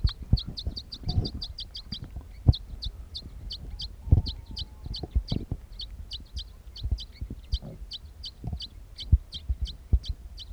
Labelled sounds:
Long-tailed Widowbird (Euplectes progne)
- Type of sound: call
- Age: adult
- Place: Geluksfontein, nr Jagersfontein rd, Bloemfontein, Free State, South Africa
- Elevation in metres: 1300
- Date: 2023-07-15 10:30